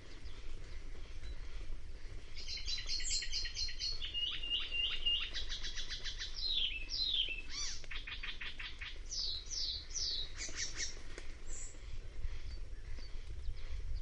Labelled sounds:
Icterine Warbler (Hippolais icterina)
- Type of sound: song